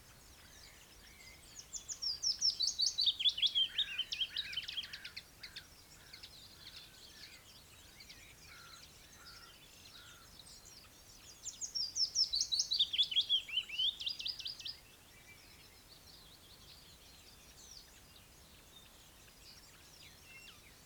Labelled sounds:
Willow Warbler (Phylloscopus trochilus)
- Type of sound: song